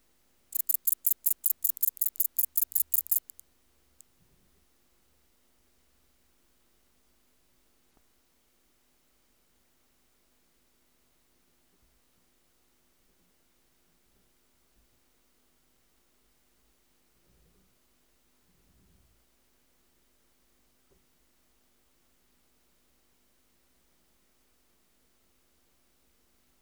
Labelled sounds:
Sepia Bush-cricket (Sepiana sepium)
- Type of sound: calling song
- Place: Trieste, 300m E Mattonaia Triestina, Italy
- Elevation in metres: 30
- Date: 1995-07-15